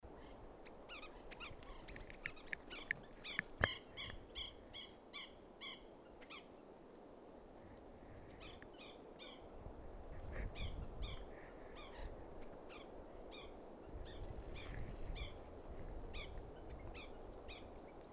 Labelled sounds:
White-breasted Nuthatch (Sitta carolinensis)
- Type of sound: call
- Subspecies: alexandrae
- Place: Observatorio area, Sierra San Pedro Martir, Baja California, Mexico
- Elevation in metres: 2600
- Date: 2010-09-25
- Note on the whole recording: quiet contact calls, regular calls